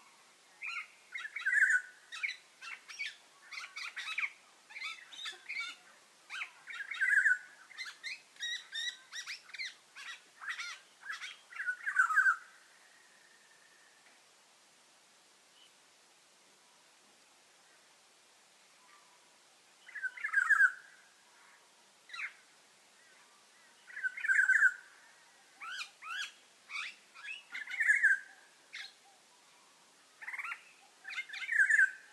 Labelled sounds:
Olive-backed Oriole (Oriolus sagittatus)